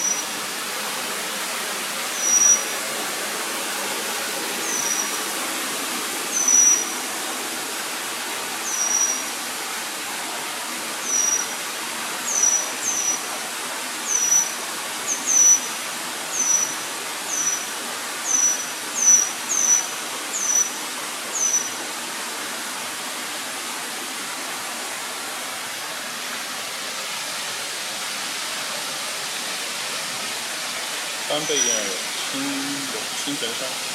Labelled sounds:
Spotted Forktail (Enicurus maculatus)
- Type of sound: call
- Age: adult
- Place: Qingcheng Shan, Sichuan, China
- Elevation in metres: 750
- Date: 2016-09-13 09:44